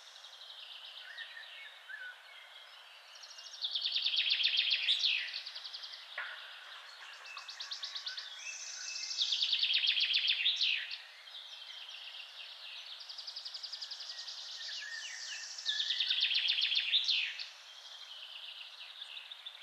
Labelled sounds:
Common Chaffinch (Fringilla coelebs)
- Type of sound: song